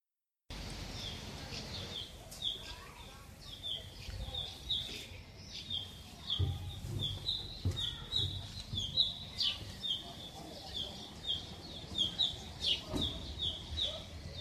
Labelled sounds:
Blue Rock Thrush (Monticola solitarius)
- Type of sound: call
- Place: Montánchez, Cáceres, Extremadura, Spain
- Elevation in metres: 700
- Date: 2019-05-08 09:30
- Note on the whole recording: The birds were in the urban area. Sometimes they flew to a roof and sometimes to a tree